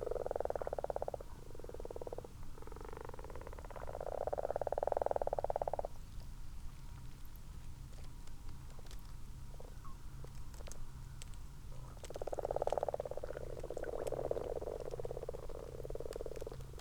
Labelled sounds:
Common Frog (Rana temporaria)
- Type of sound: advertisement call